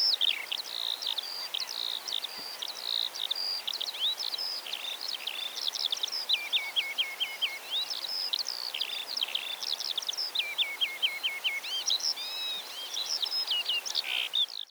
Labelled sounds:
Eurasian Skylark (Alauda arvensis)
- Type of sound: song